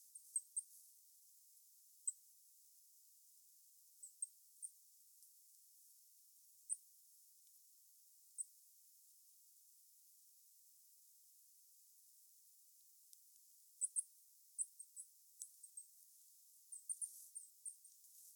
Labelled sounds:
Goldcrest (Regulus regulus)
- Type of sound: call
- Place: Blåvand, Varde Municipality, Region of Southern Denmark, Denmark
- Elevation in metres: 5
- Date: 2021-01-10 12:00
- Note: Social call, fouraging in pine